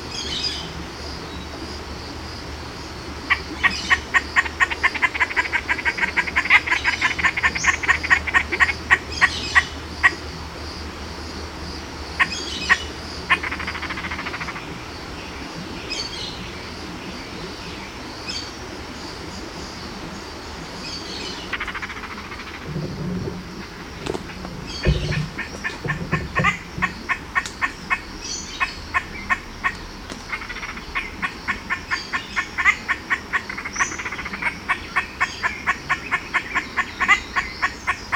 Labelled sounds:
Henna-capped Foliage-gleaner (Clibanornis rectirostris)